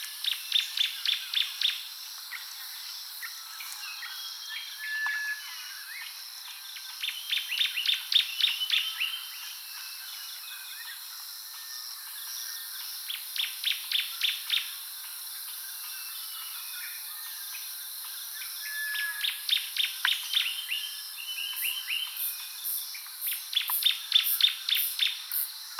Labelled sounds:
Grey-backed Camaroptera (Camaroptera brevicaudata)
- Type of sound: song
- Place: Ngogo Research Camp, Kibale National Park, Kabarole, Western Region, Uganda
- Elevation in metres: 1400
- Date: 2013-03-13 08:00